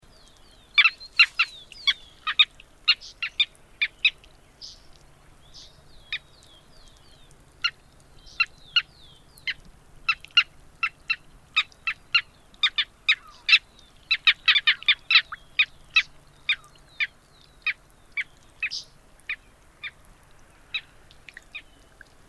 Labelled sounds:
South American Tern (Sterna hirundinacea)
- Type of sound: call
- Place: Argentina Estancia Haberton, Tierra del Fuego, Argentina
- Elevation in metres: 5
- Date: 2011-11-02 19:00